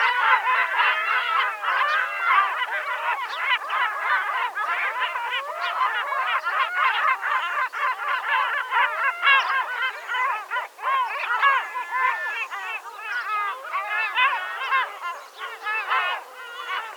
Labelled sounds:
Yellow-legged Gull (Larus michahellis)
- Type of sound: call